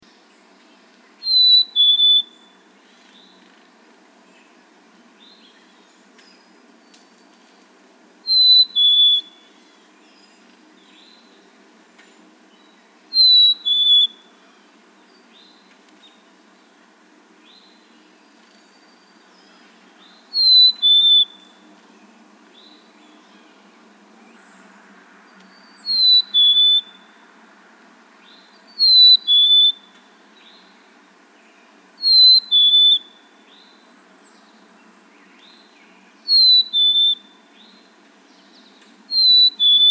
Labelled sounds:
Black-capped Chickadee (Poecile atricapillus)
- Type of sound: song
- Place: Brookline, Hillsborough County, New Hampshire, United States
- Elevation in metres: 70
- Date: 2019-06-22 15:00